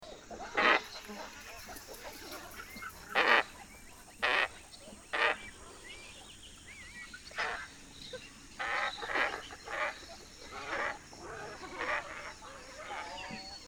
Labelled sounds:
Glossy Ibis (Plegadis falcinellus)
- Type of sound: call
- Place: Emeralda Marsh Conservation Area, Lake Co., Florida, United States
- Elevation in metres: 20
- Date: 2012-05-12 10:00
- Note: calls from a trio of adult birds as they flew over a large rookery consisting of this species and a number of other heron and egret species